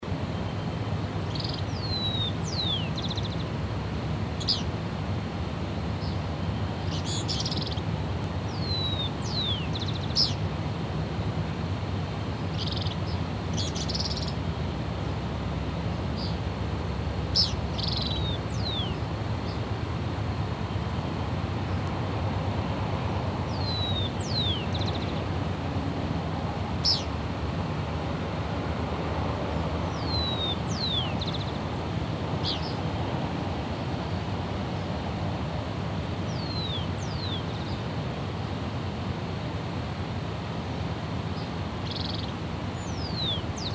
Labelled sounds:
Coopmans's Elaenia (Elaenia brachyptera)
- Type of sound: call
- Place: Napo: Río Quijos at El Salado oil pumping station, Ecuador
- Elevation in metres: 1277
- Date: 2012-09-05 05:58